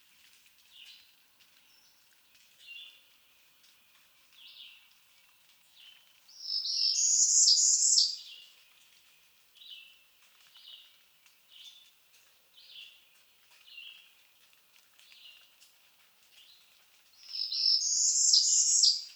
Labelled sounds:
Northern Parula (Setophaga americana)
- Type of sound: song